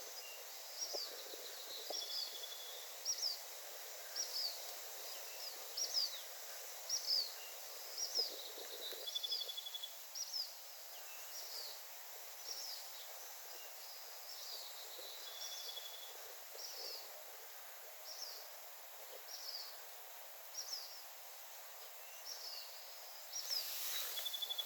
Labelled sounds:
Black Phoebe (Sayornis nigricans)
- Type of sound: song